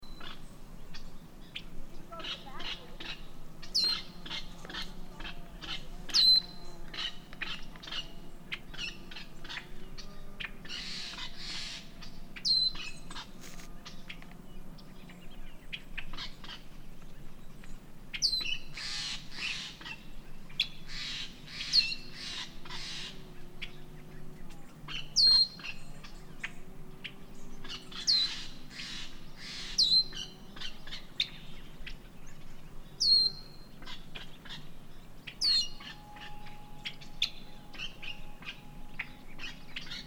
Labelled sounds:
Virginia Rail (Rallus limicola)
- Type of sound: call
- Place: Rocky Point Bird Observatory, Metchosin, Vancouver Island, BC, Canada
- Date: 2012-09-24 07:40